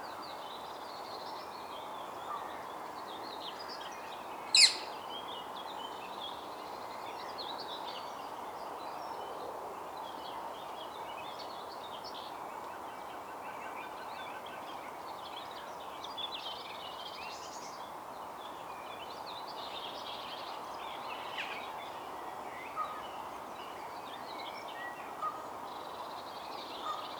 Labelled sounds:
Rose-ringed Parakeet (Psittacula krameri)
- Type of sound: call